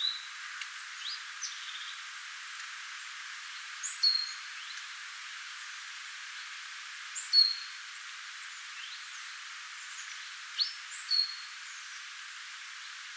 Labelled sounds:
Great Tit (Parus major)
- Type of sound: call